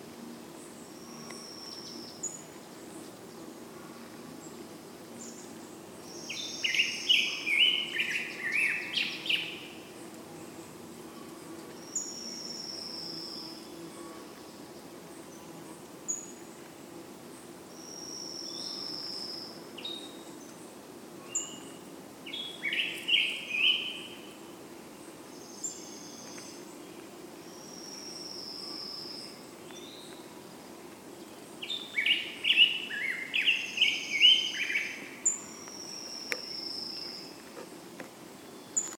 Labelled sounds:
Black-headed Grosbeak (Pheucticus melanocephalus)
- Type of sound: song